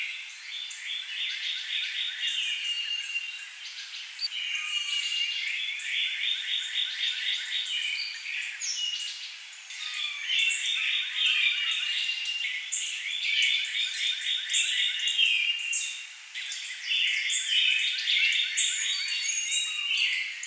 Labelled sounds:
Northern Cardinal (Cardinalis cardinalis)
- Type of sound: song
- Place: Hendrix Habitat - Fairview, Williamson County, Tennessee, United States
- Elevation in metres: 260
- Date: 2020-06-01 05:30